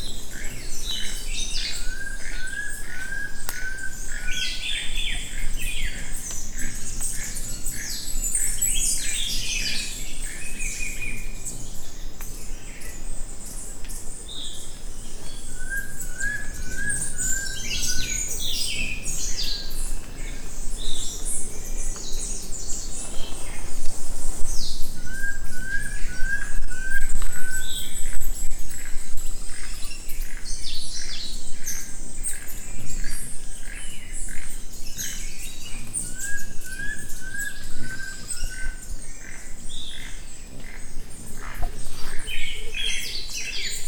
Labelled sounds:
Fasciated Antshrike (Cymbilaimus lineatus)
- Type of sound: song